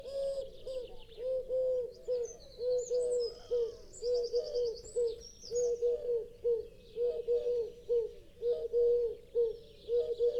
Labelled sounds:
Eurasian Collared Dove (Streptopelia decaocto)
- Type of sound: flight call, song
- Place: Ryedale District (near Helperthorpe), North Yorkshire, England, United Kingdom
- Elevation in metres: 80
- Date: 2015-04-04 06:32